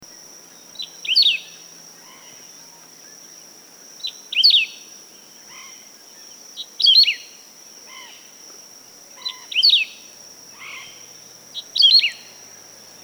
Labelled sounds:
Wedge-tailed Grass Finch (Emberizoides herbicola)
- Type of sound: canto
- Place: Cerrado da Fazenda Ecológica, Taquarucu-TO, Tocantins, Brazil
- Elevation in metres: 670
- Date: 2016-04-15 06:15
- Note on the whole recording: remarks:pousado; habitat:Cerrado; recorder:Sony PCM-M10; microphone:Sennheiser ME-066; volume setting:6.; weather:Ensolarado